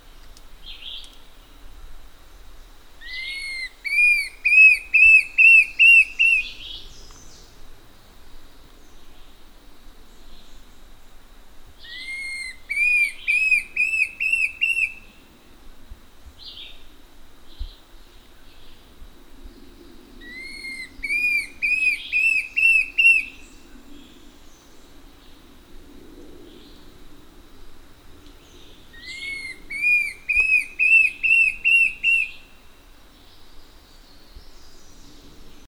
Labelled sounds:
Tufted Antshrike (Mackenziaena severa)
- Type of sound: song